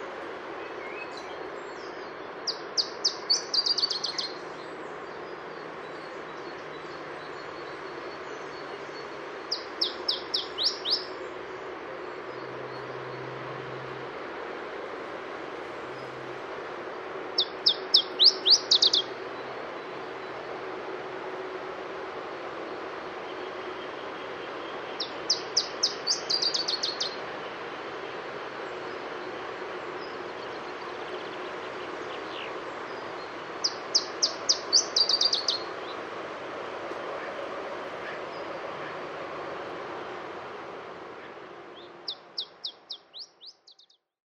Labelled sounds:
Iberian Chiffchaff (Phylloscopus ibericus)
- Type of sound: song